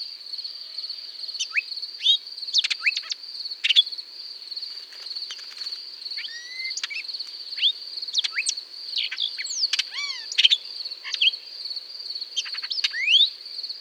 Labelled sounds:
Hooded Oriole (Icterus cucullatus)